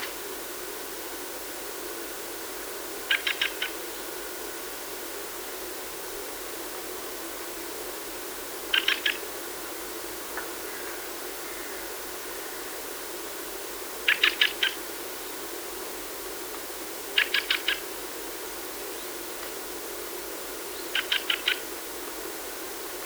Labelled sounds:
Common Blackbird (Turdus merula)